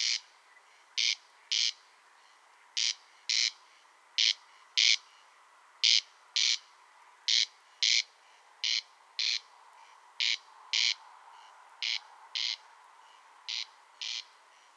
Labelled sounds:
Corn Crake (Crex crex)
- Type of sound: song